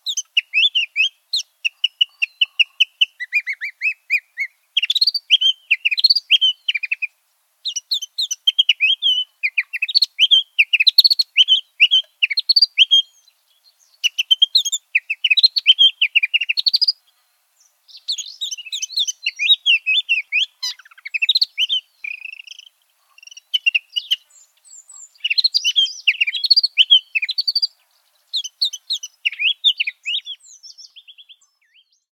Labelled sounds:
Chestnut-vented Warbler (Curruca subcoerulea)
- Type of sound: call